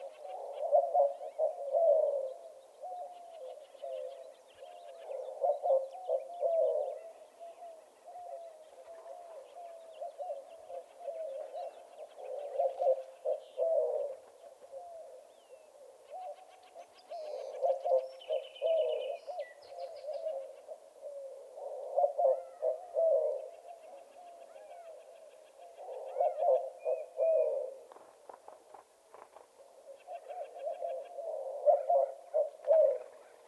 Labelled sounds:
White-winged Dove (Zenaida asiatica)
- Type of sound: song